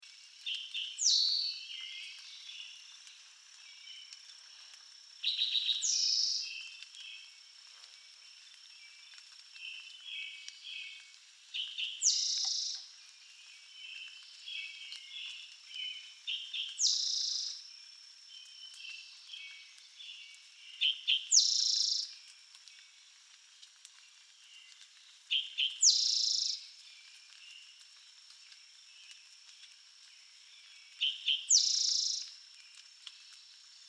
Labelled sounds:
Spotted Towhee (Pipilo maculatus)
- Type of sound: song
- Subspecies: griseipygius
- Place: Mesa El Campanero, Yécora, Sonora, Mexico
- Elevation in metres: 2100
- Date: 2019-07-29 05:35